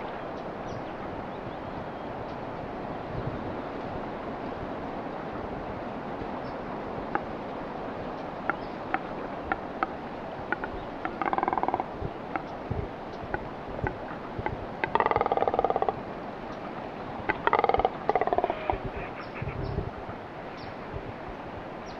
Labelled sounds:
Double-crested Cormorant (Nannopterum auritum)
- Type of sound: ID certainty 100%. (Archiv. tape 500 side A track 270 seq. A)